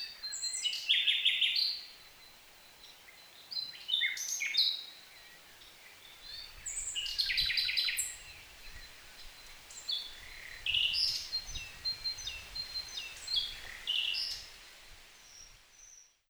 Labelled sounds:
Common Nightingale (Luscinia megarhynchos)
- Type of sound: song